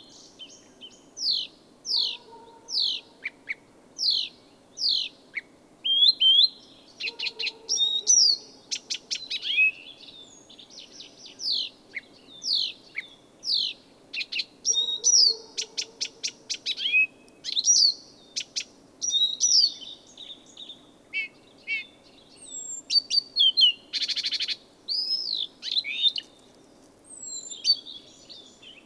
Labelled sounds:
Blyth's Reed Warbler (Acrocephalus dumetorum)